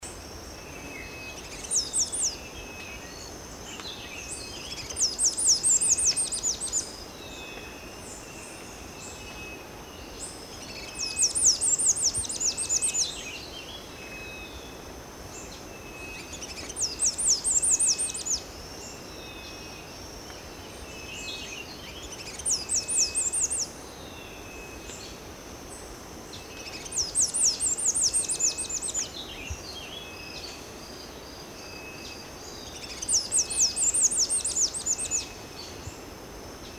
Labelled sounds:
Bananaquit (Coereba flaveola)
- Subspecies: intermedia